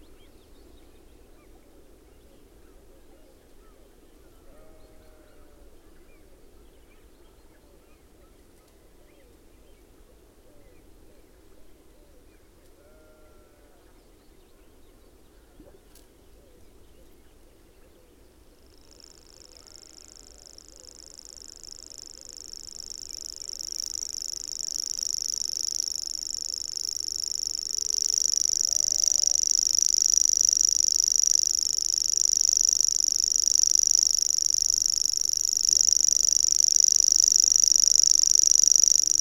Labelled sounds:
Common Grasshopper Warbler (Locustella naevia)
- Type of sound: song